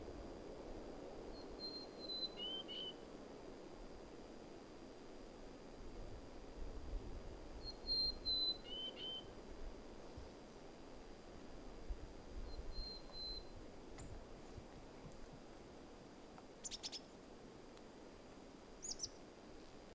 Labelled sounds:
Mountain Chickadee (Poecile gambeli)